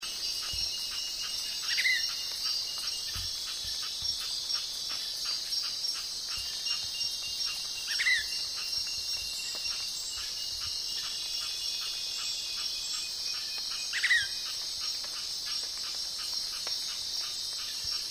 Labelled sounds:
Wallace's Owlet-nightjar (Aegotheles wallacii)
- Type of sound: call
- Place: Kwatu Lodge, Ketu River (Elevala River tributary), Western Province, Papua New Guinea
- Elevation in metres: 150
- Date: 2009-08-16 02:00
- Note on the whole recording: Found on a Rockjumper Birding tour